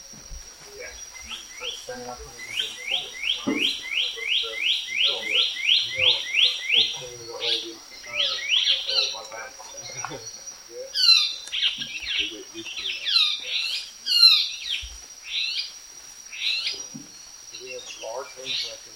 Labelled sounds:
Rufous Paradise Flycatcher (Terpsiphone cinnamomea)
- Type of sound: song
- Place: PICOP, Bislig, Mindanao, Philippines
- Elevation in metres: 160
- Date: 2015-01-24 15:30